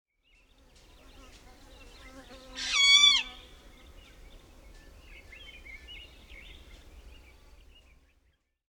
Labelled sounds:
Golden-tailed Woodpecker (Campethera abingoni)
- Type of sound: call
- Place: Makhado Local Municipality (near Louis Trichardt), Vhembe District Municipality, Limpopo, South Africa
- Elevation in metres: 1100
- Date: 2023-09-02 06:30